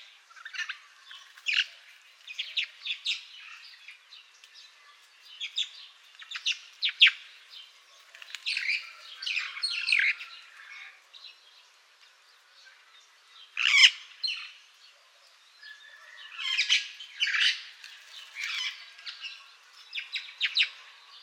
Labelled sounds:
White-fronted Amazon (Amazona albifrons)
- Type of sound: call